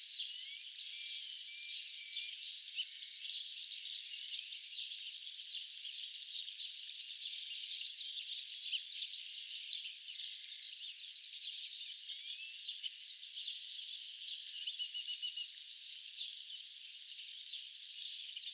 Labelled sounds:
Sparkling-tailed Woodstar (Tilmatura dupontii)
- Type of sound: subsong
- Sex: male
- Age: juvenile
- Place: Miguel Hidalgo (near Ciudad de México), Ciudad de México, Mexico
- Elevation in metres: 2300
- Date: 2023-06-15 08:31